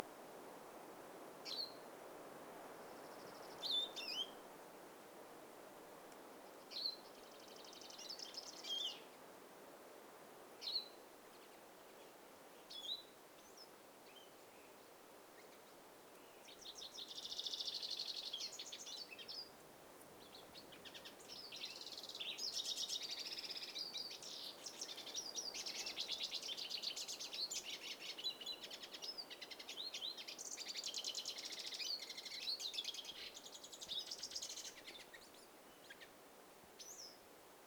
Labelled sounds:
Black-chinned Siskin (Spinus barbatus)
- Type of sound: call, song
- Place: Lago Argentino Department, Santa Cruz Province, Argentina
- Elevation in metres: 900
- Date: 2017-12-06 11:30